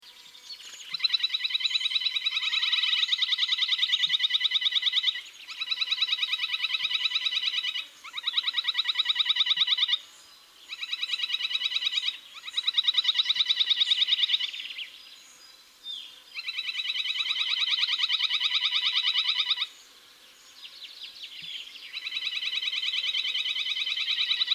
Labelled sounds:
Krüper's Nuthatch (Sitta krueperi)
- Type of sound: song
- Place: Lesbos Prefecture (near Achladeri), North Aegean, Egeo, Greece
- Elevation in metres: 10
- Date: 2014-05-13 07:30
- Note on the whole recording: territorial song of two males